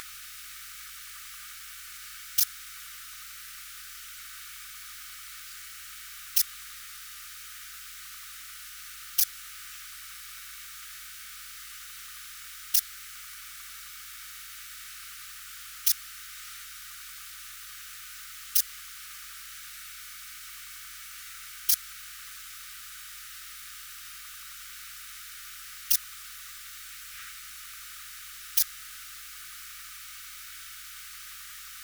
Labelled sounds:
Maquis Bush-cricket (Rhacocleis silvestrii)
- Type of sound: calling song
- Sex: male
- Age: adult
- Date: 2005-08-25 22:00
- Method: studio recording
- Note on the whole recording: original filename: PTSI0504.wav, in großem Käfig 20x30x20 cm; Text s. Protokoll, 1 kHz Hochpass